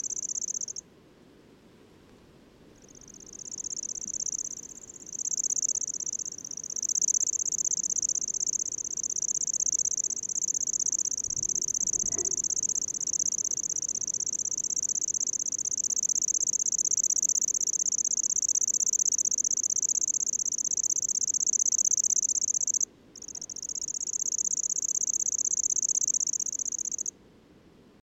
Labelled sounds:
Lanceolated Warbler (Locustella lanceolata)
- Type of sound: song